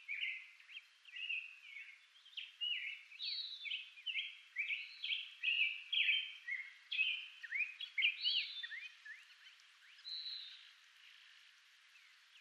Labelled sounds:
Black-headed Grosbeak (Pheucticus melanocephalus)
- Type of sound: song